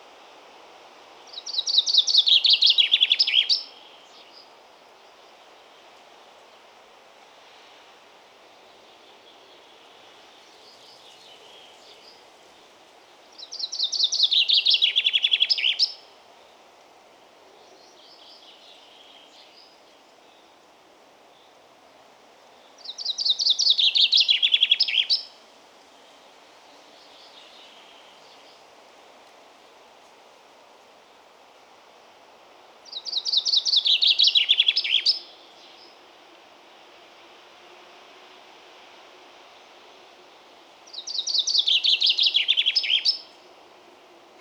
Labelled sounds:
Common Chaffinch (Fringilla coelebs)
- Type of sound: song